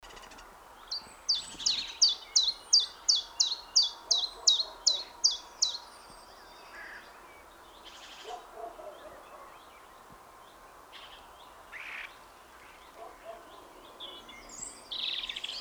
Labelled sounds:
Common Chiffchaff (Phylloscopus collybita)
- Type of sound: song
- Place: Buurserzand (near Haaksbergen), Haaksbergen, Overijssel, Netherlands
- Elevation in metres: 30
- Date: 2020-04-05 08:21
- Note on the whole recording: Aberrant song, somewhat